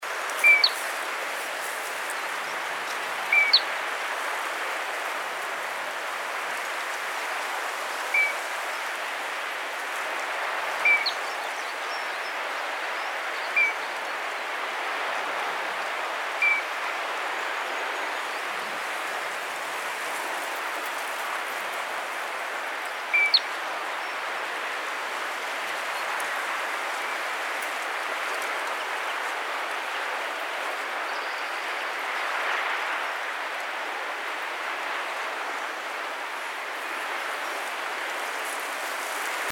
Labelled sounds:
New Zealand Fernbird (Poodytes punctatus)
- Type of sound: song
- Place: Tokaanu, Taupo District, Waikato, New Zealand
- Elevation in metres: 360
- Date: 2015-11-23 14:00
- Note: Natural duet from a pair, with one giving the musical note and the other the 'chip'. One bird seen, perched about 2m up in dense bush in freshwater marsh habitat, the other was unseen